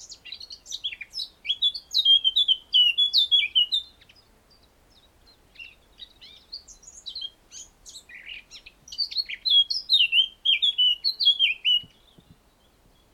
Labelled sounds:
Eurasian Blackcap (Sylvia atricapilla)
- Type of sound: song